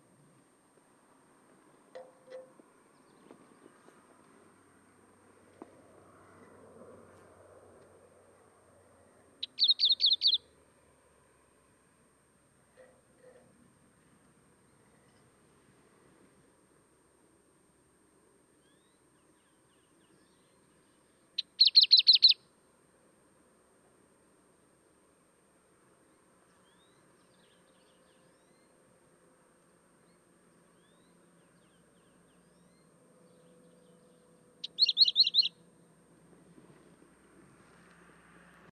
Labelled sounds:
Sulphur-bellied Warbler (Phylloscopus griseolus)
- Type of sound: song